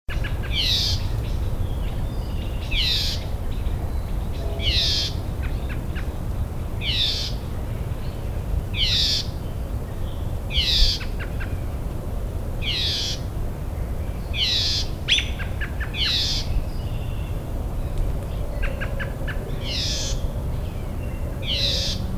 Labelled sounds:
Red-eyed Vireo (Vireo olivaceus)
- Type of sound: call
- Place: Palmyra, NJ, United States
- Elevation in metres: 10
- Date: 2006-07-04